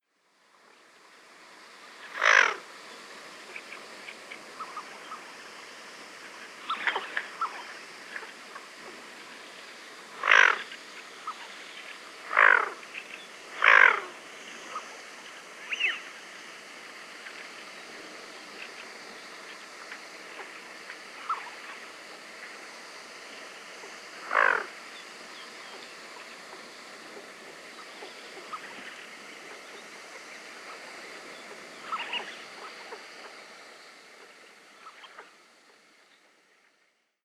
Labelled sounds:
Tufted Duck (Aythya fuligula)
- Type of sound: call, song
- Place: Järpen, Åre Municipality, Jämtlands län, Sweden
- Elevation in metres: 320
- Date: 2015-05-17 10:00